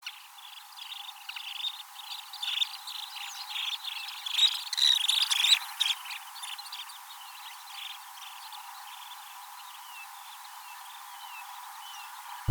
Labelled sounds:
Curlew Sandpiper (Calidris ferruginea)
- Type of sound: flight call
- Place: Kazaly District, Kyzylorda Province, Kazakhstan
- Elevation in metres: 90
- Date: 2014-05-16 06:00